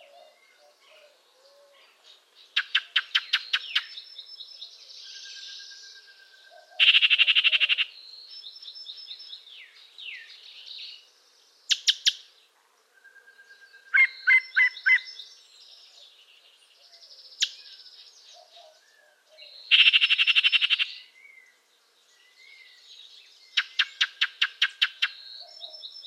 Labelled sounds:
Yellow-breasted Chat (Icteria virens)
- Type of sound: song